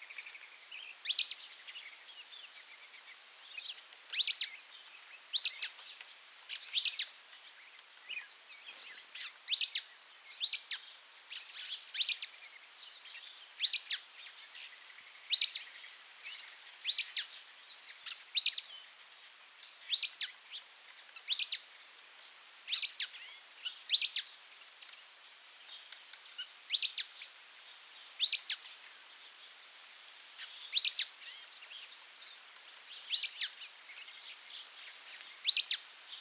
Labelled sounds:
Sulphur-bellied Flycatcher (Myiodynastes luteiventris)
- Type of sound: begging call